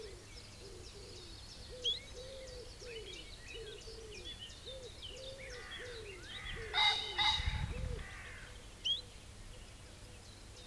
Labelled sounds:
Common Chiffchaff (Phylloscopus collybita)
- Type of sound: call
- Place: Ryedale District (near Helperthorpe), North Yorkshire, England, United Kingdom
- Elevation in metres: 80
- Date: 2016-06-09 04:30
- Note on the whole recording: Chiffchaff call ... not filtered ... lavalier mics on T bar ... recorded close to nest site